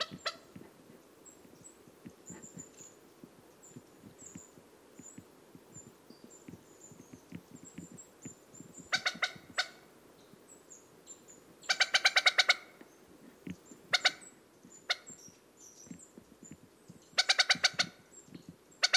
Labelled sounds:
Chestnut-throated Huet-huet (Pteroptochos castaneus)